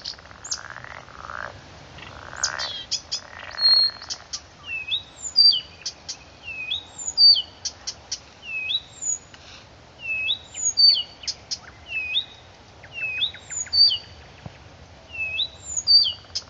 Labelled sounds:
Blyth's Reed Warbler (Acrocephalus dumetorum)
- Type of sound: song